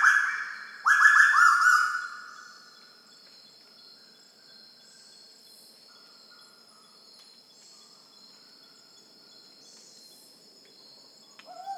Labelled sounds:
Black-billed Koel (Eudynamys melanorhynchus)
- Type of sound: call